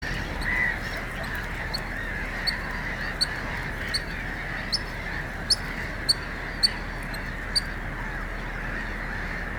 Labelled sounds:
Eurasian Coot (Fulica atra)
- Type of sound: call
- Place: Alatyrsky District, Chuvashia, Russian Federation
- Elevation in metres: 80
- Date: 2016-04-10 05:00